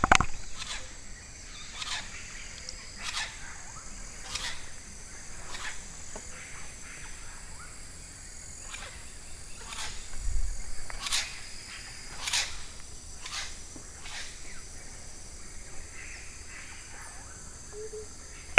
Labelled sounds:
Chestnut Woodpecker (Celeus elegans)
- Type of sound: flight call
- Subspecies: citreopygius
- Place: Napo: "Yachana Lodge", Ecuador
- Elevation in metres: 350
- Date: 2016-04-24 09:30
- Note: This is the NEW Yachana Lodge which is on the North bank of the Napo about 3km East or downstream